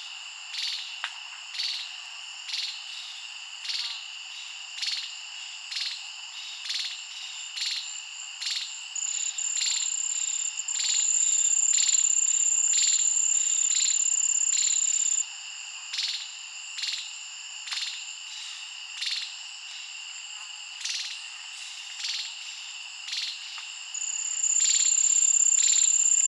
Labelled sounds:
Ferruginous-backed Antbird (Myrmoderus ferrugineus)
- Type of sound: alarm call